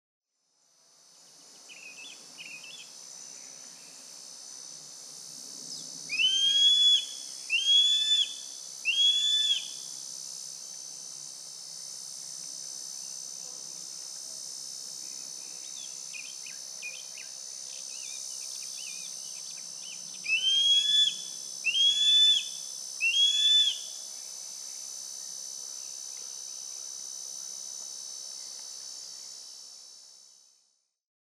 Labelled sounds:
Mantled Hawk (Pseudastur polionotus)
- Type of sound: song
- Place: Paraibuna, Paraibuna, São Paulo, Brazil
- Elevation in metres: 800
- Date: 2014-12-07 10:30